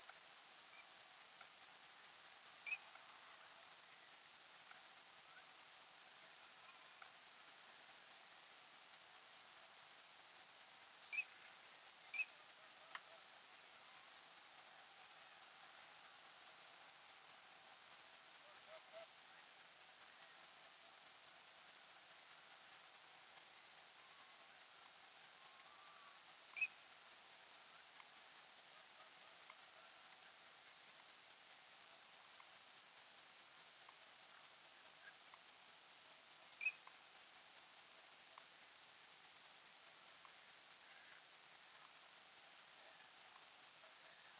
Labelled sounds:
Eurasian Teal (Anas crecca)
- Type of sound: call
- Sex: male
- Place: Tacumshin Lake (East End), County Wexford, Ireland
- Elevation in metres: 0
- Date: 2024-02-26 19:30